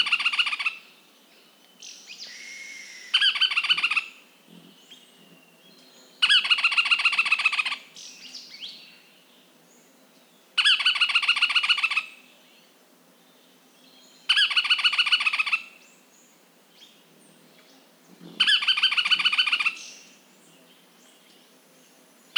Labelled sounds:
White-eyed Foliage-gleaner (Automolus leucophthalmus)
- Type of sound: song